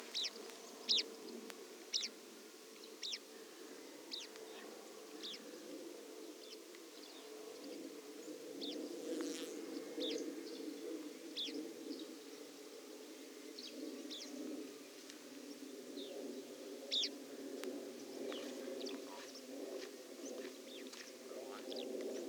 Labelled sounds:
Richard's Pipit (Anthus richardi)
- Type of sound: call, flight call, bird with well-defined upper harmonic
- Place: Mas Chauvet / ISTRES, France
- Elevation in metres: 30
- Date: 2021-11-21 10:00